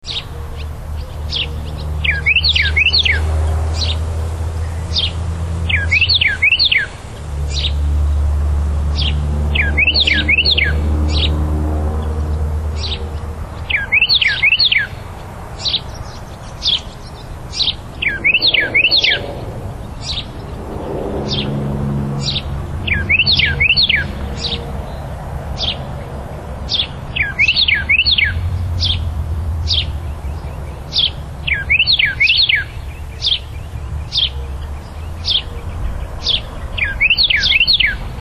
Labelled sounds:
Carolina Wren (Thryothorus ludovicianus)
- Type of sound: song
- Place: Nara Visa, Quay County, New Mexico, United States
- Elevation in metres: 1300
- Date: 2016-06-10 18:30